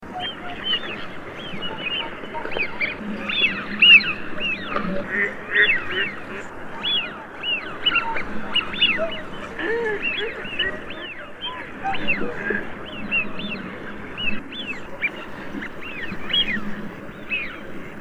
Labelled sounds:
Eurasian Wigeon (Mareca penelope)
- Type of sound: call
- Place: Noteć River Valley (near Nowy Dwór), Wielkopolskie Voivodeship, Poland
- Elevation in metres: 50
- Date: 2014-02-22 09:00